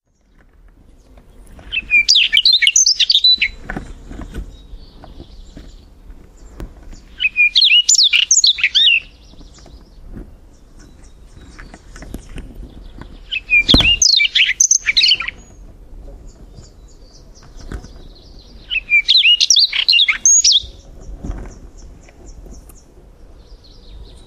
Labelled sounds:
Siberian Rubythroat (Calliope calliope)
- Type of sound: song
- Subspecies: beicki
- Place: Laoye Shan, Datong, Qinghai, China
- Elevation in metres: 2800
- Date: 2013-06-12 08:00